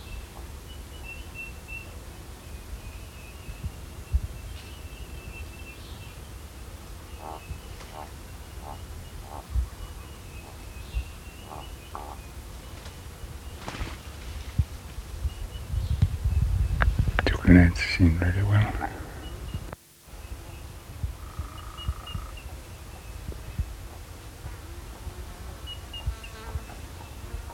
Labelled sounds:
White-throated Toucanet (Aulacorhynchus albivitta)
- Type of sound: song